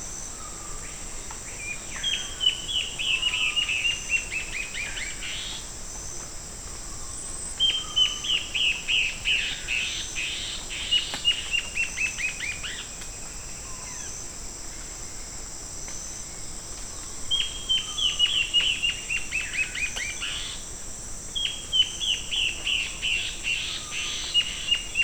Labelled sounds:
Peruvian Warbling Antbird (Hypocnemis peruviana)
- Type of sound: song